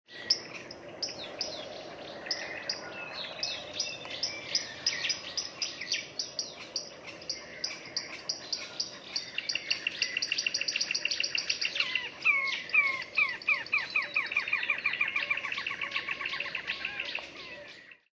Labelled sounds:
Green Malkoha (Ceuthmochares australis)